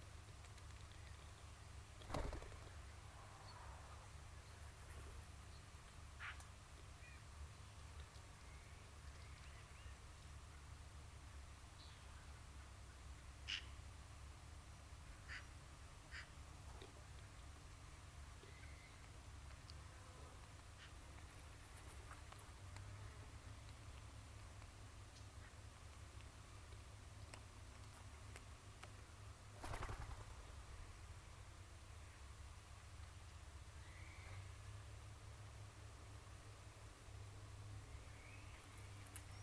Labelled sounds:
Iberian Magpie (Cyanopica cooki)